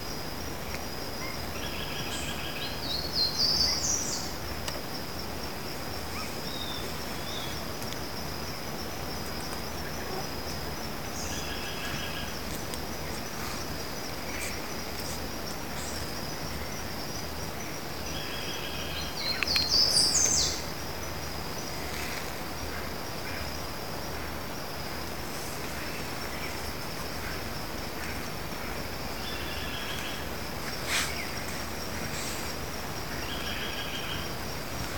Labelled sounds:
White-eyed Foliage-gleaner (Automolus leucophthalmus)
- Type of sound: song
- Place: Misiones: Macuco Trail, PN Cataratas del Iguazú, Argentina
- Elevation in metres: 200
- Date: 2019-05-02 09:00
- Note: Recording done with the cell phone on the Macuco trail, Iguazu National Park, province of Misiones, Argentina. The recording was edited